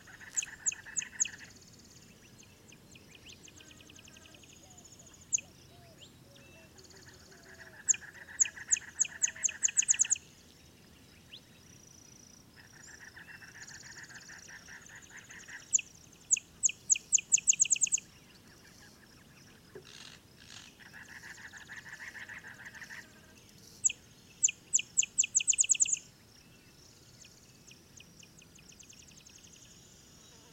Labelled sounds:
Rufous-winged Sparrow (Peucaea carpalis)
- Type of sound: song